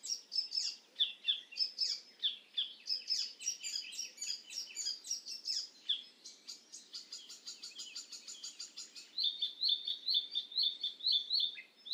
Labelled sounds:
Icterine Warbler (Hippolais icterina)
- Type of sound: song